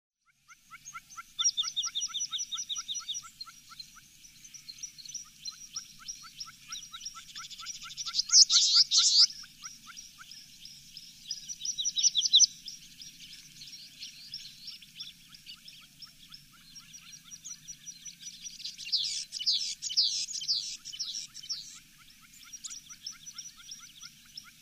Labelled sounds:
Yellow Penduline Tit (Anthoscopus parvulus)
- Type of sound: song
- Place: Bawku West, Upper East Region, Ghana
- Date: 2022-03-14 08:00